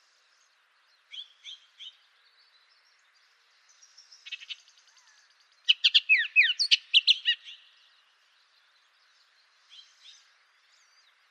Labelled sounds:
Bullock's Oriole (Icterus bullockii)